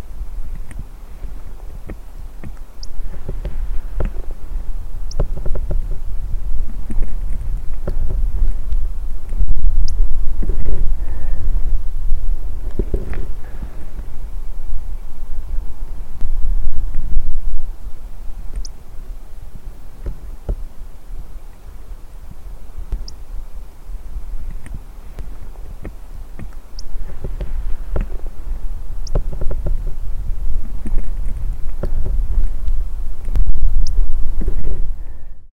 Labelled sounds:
Taczanowski's Ground Tyrant (Muscisaxicola griseus)
- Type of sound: call